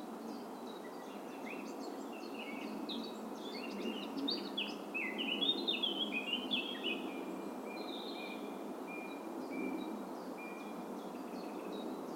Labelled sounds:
Eurasian Blackcap (Sylvia atricapilla)
- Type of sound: song